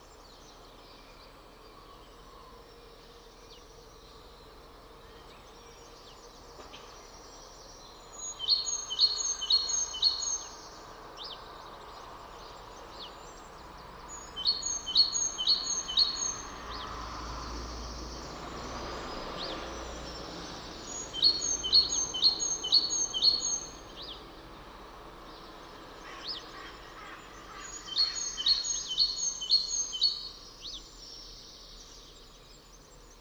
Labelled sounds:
Great Tit (Parus major)
- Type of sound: song